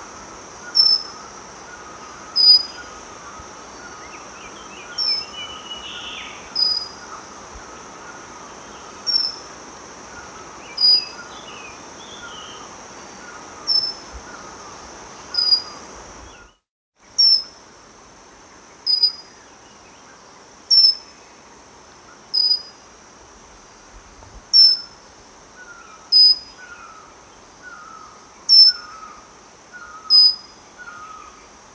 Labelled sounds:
Pygmy Cupwing (Pnoepyga pusilla)
- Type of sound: song